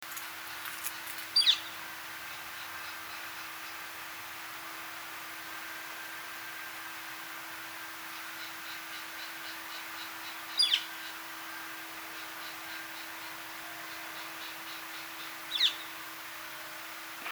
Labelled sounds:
Gilded Flicker (Colaptes chrysoides)
- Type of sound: call
- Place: Paradise Valley, Maricopa County, Arizona, United States
- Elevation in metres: 400
- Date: 2017-12-08 14:00